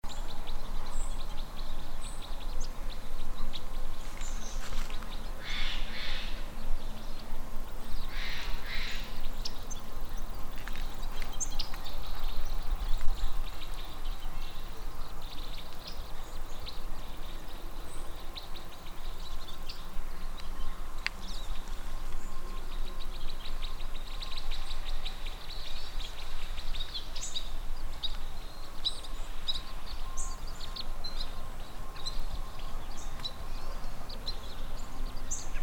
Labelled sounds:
Red Crossbill (Loxia curvirostra)
- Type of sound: call
- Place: Rocky Point Bird Observatory, Metchosin, Vancouver Island, BC, Canada
- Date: 2012-09-20 10:06